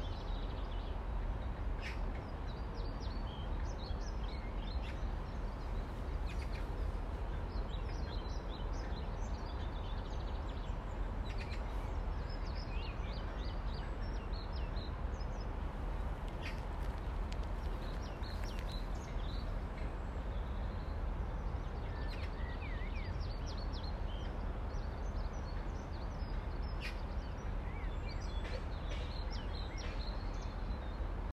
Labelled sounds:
European Pied Flycatcher (Ficedula hypoleuca)
- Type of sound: song